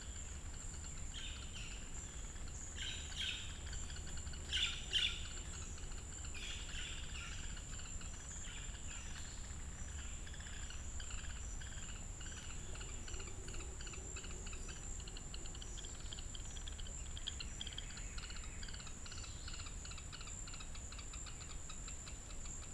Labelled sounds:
Plain-brown Woodcreeper (Dendrocincla fuliginosa)
- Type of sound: song